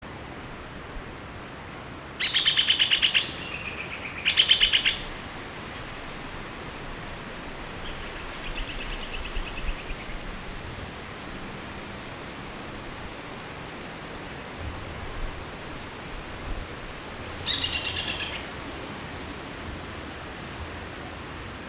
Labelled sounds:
Hispaniolan Woodpecker (Melanerpes striatus)
- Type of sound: song
- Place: Puerto Plata, Dominican Republic
- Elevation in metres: 60
- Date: 2015-01-24 15:00